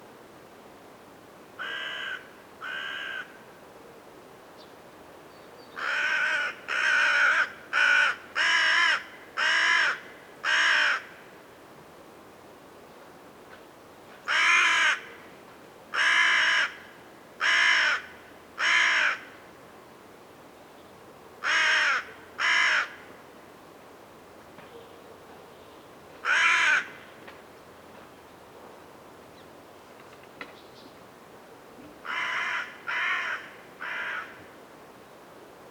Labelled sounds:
Hooded Crow (Corvus cornix)
- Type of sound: call
- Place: Tartu, Tartu City, Tartu maakond, Estonia
- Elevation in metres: 70
- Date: 2024-01-28 11:30